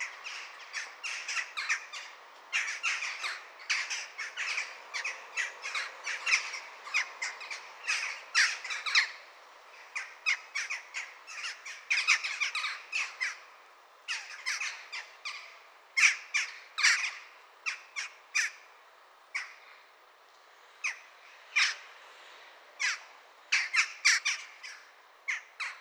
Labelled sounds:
Western Jackdaw (Coloeus monedula)
- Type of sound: call